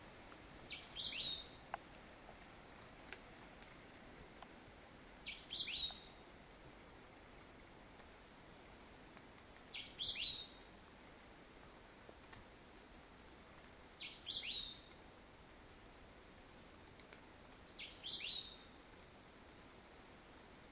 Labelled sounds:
Cuban Vireo (Vireo gundlachii)
- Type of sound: song
- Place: Reserva de Fauna Bermejas, E of Playa Giron, Cienfuegos, Cuba
- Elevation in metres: 5
- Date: 2010-12-10 08:53